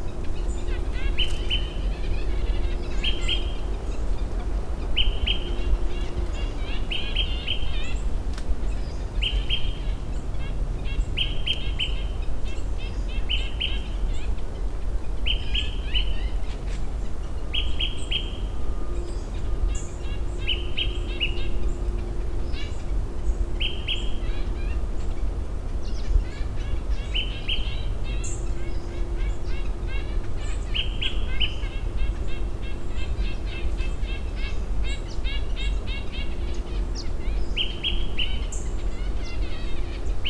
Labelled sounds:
Olive-sided Flycatcher (Contopus cooperi)
- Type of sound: call